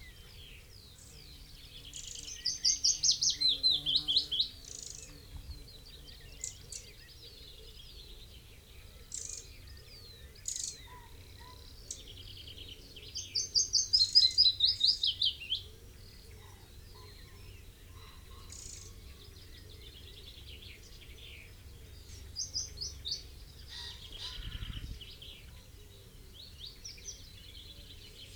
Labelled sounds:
Willow Warbler (Phylloscopus trochilus)